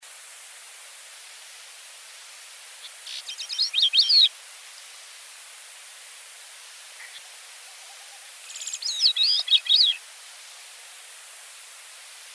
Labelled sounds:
Grey-cheeked Thrush (Catharus minimus)
- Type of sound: song
- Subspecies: aliciae
- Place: Safety Lagoon Rd, Nome, AK, United States
- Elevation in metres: 5
- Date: 1999-06-13 23:40